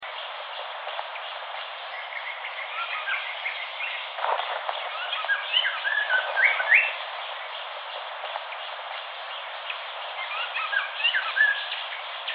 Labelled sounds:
African Hill Babbler (Sylvia abyssinica)
- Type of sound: song
- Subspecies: abyssinica
- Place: Gatwamba Forest, Kenya
- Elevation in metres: 2300
- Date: 2015-11-02 11:35
- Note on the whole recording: Bird giving short, medium and long versions of song from near ground level in thick understory